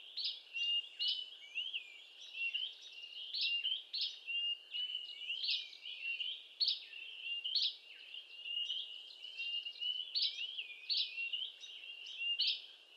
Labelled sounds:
Buff-breasted Flycatcher (Empidonax fulvifrons)
- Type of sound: dawn song